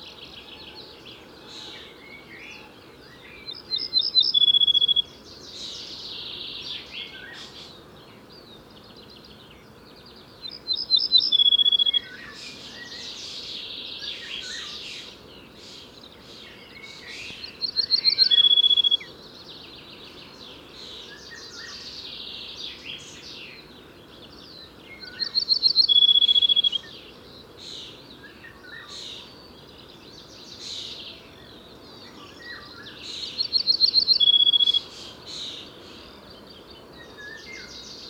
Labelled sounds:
Ortolan Bunting (Emberiza hortulana)
- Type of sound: song